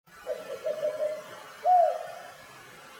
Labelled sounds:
Rufous-banded Owl (Strix albitarsis)
- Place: Guasca, Cundinamarca, Colombia
- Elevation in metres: 3000
- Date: 2017-01-08 19:30